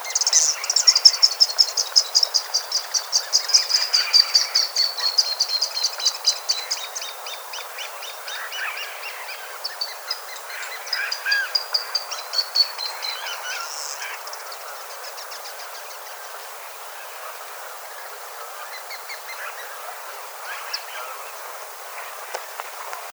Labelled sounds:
Streak-fronted Thornbird (Phacellodomus striaticeps)